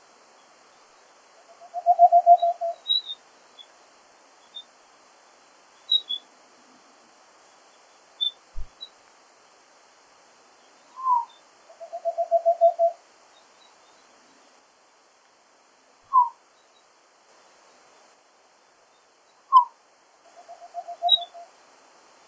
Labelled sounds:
Whiskered Screech Owl (Megascops trichopsis)
- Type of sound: song
- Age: adult
- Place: Bog Springs, Pima County, Arizona, United States
- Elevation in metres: 1500
- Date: 2019-04-05 17:30